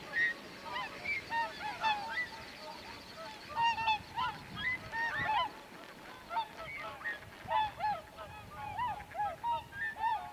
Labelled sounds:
Tundra Swan (Cygnus columbianus)
- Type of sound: flight call
- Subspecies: bewickii
- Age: adult, juvenile
- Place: Gmina Góra (near Nowa Wioska), Góra County, Lower Silesian Voivodeship, Poland
- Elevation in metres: 80
- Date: 2023-01-22 09:40
- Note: Small gravel pit with water adjacent to coniferous forest and farmland. Flock of 226 C.cygnus on water and filed. 8 C.columbianus bewickii (5 adults and 3 imm.) in flight. No edit. The same birds as on XC819923